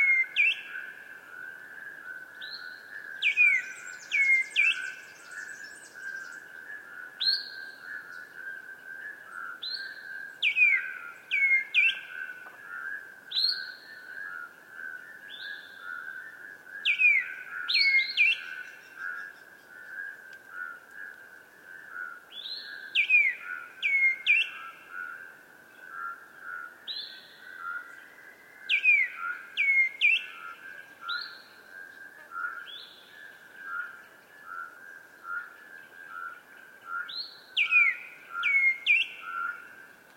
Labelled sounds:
African Emerald Cuckoo (Chrysococcyx cupreus)
- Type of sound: song